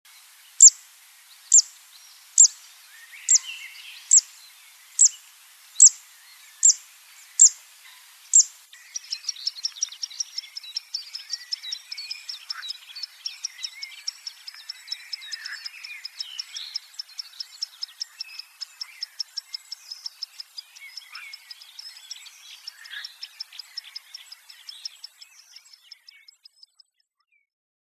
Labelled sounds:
Zitting Cisticola (Cisticola juncidis)
- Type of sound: flight call, song
- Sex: male
- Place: Laarne, East Flanders, Flemish Region, Belgium
- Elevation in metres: 10
- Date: 2008-06-09 15:00
- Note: Locatie: Kalkense Meersen, molenmeers, gras- hooiland